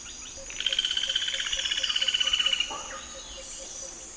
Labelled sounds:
Common Flameback (Dinopium javanense)
- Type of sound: call
- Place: Klias Forest Reserve, Sabah, Borneo, Malaysia
- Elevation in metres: 30
- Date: 2014-10-31 08:30